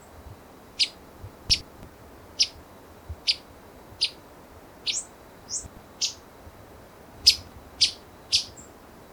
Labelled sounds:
Silver-beaked Tanager (Ramphocelus carbo)
- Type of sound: call
- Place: Águas de Santa Bárbara, Águas de Santa Bárbara, São Paulo, Brazil
- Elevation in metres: 550
- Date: 2018-05-15 12:30